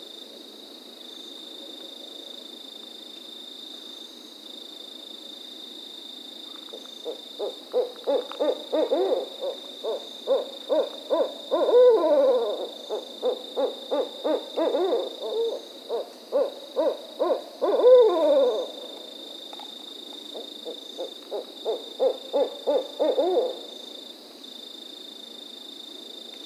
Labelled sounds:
Barred Owl (Strix varia)